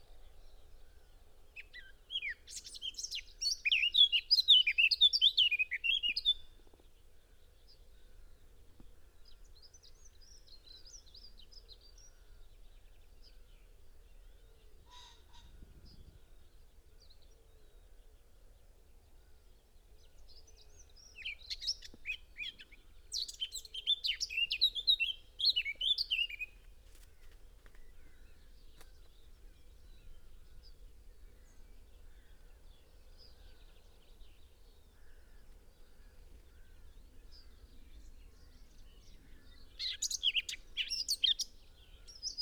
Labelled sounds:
Eurasian Blackcap (Sylvia atricapilla)
- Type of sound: song